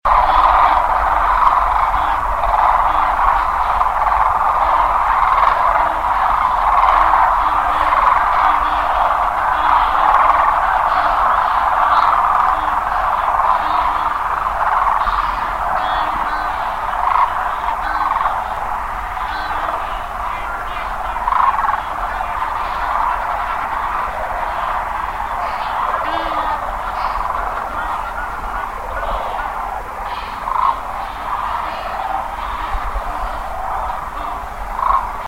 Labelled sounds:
Blue Crane (Grus paradisea)
- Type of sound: call
- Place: Cradock, Stormberg District, Eastern Cape, South Africa
- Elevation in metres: 1000
- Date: 2016-07-07 06:30